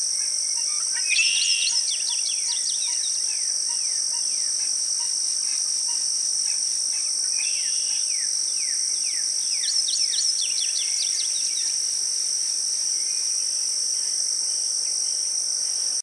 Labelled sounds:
Indigo Bunting (Passerina cyanea)
- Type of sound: song